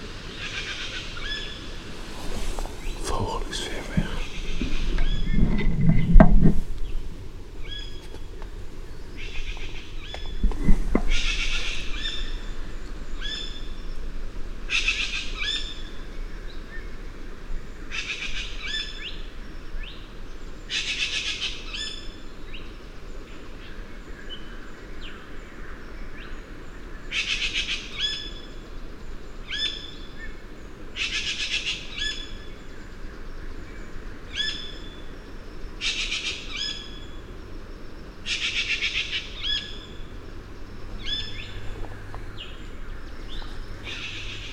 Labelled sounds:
White-winged Magpie (Urocissa whiteheadi)
- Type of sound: call